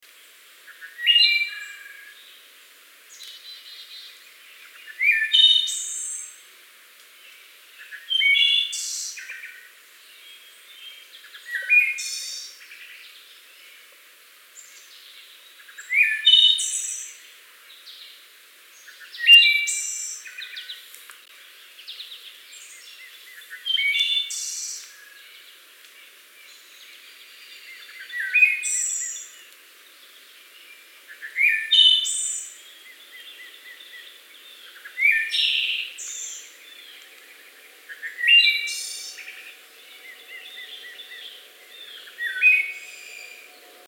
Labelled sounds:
Wood Thrush (Hylocichla mustelina)
- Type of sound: song
- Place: Nine Mile Creek, Hennepin, Minnesota, United States
- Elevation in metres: 220
- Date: 2012-06-30 07:22
- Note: Natural song from unseen bird in Riparian corridor. Presumably the same bird as XC105131, since it was in the same area, but about an hour later